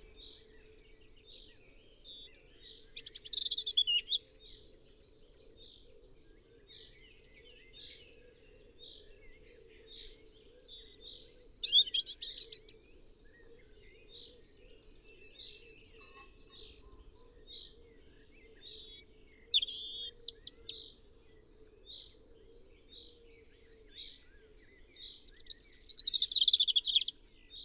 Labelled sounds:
European Robin (Erithacus rubecula)
- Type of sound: song